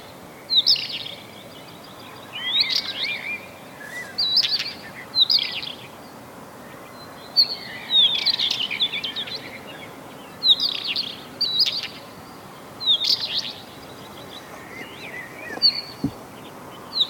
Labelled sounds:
Northern Wheatear (Oenanthe oenanthe)
- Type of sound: song